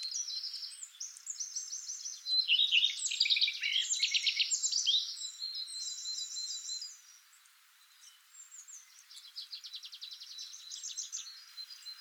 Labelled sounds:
Common Redstart (Phoenicurus phoenicurus)
- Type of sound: song